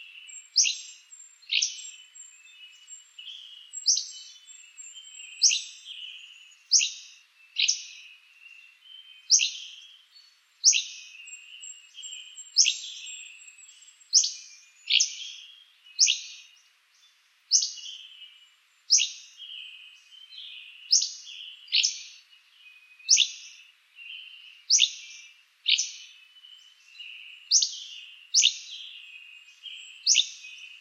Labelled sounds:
Hammond's Flycatcher (Empidonax hammondii)
- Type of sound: dawn song